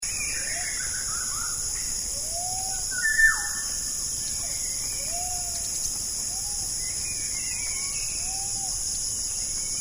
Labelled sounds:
Grey-cheeked Green Pigeon (Treron griseicauda)
- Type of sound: call
- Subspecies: griseicauda
- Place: Pulau Batudaka, Togian Islands, nr Unauna, Indonesia
- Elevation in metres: 80
- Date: 2011-06-22 09:30